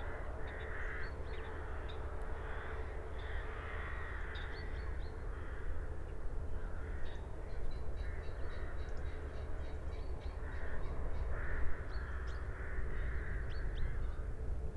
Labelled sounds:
Rook (Corvus frugilegus)